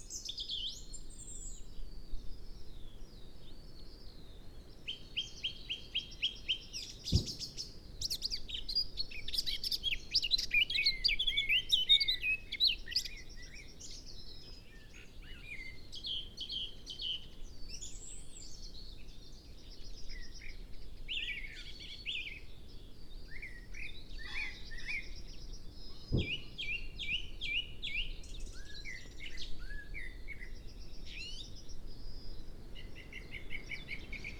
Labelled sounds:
Eurasian Blackcap (Sylvia atricapilla)
- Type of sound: song